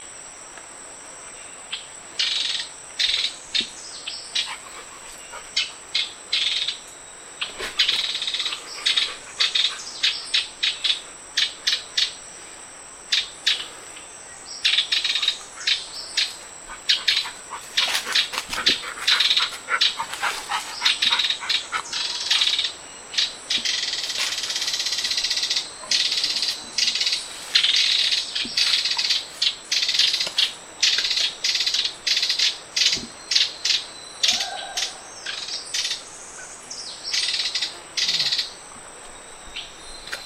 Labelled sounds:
Coraya Wren (Pheugopedius coraya)
- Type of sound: alarm call
- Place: Roura, Beauséjour, French Guiana
- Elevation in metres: 110
- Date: 2018-05-18 11:30